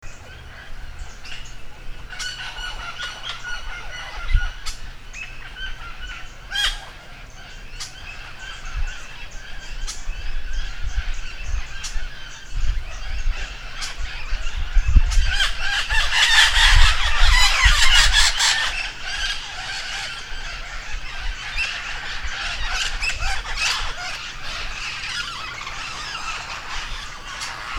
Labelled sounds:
Cuban Amazon (Amazona leucocephala)
- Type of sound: call, flight call
- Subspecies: leucocephala
- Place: Playa Larga, Matanzas, Cuba
- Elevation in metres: 10
- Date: 2014-12-03 07:00
- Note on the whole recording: Feeding and preening in large trees surrounding hotel, open area. A proportion of the flock took flight and these calls are heard at 1:42